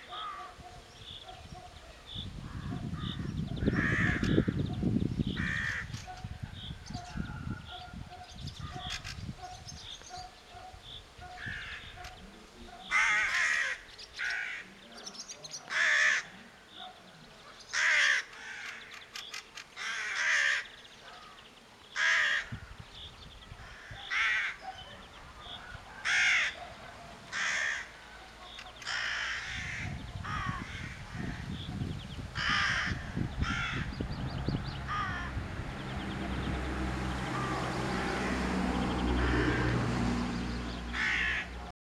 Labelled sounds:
Fieldfare (Turdus pilaris)
- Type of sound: song